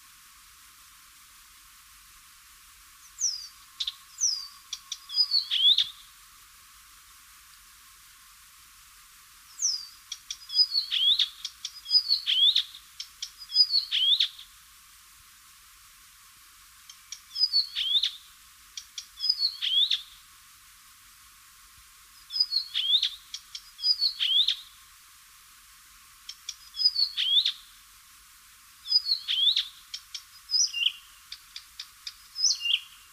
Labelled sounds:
Blyth's Reed Warbler (Acrocephalus dumetorum)
- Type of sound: song